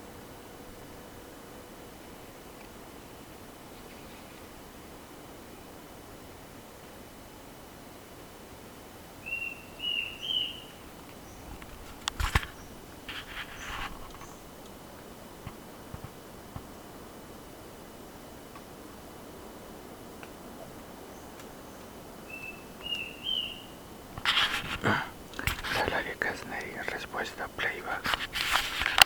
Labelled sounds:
Cundinamarca Antpitta (Grallaria kaestneri)
- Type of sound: song